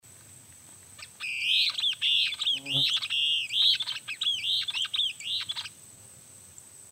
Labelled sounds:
Yellow-bellied Elaenia (Elaenia flavogaster)
- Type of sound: song
- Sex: female, male
- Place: Ferreira Gomes, Amapá, Brazil
- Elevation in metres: 70
- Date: 2017-06-24 17:00